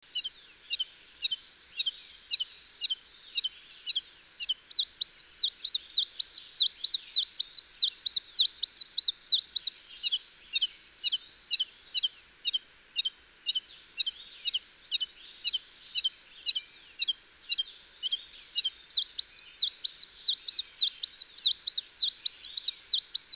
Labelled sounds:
Common Chiffchaff (Phylloscopus collybita)
- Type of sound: song
- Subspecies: tristis
- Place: Turochaksky District, Altay, Russian Federation
- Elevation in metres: 440
- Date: 2010-06-16 04:30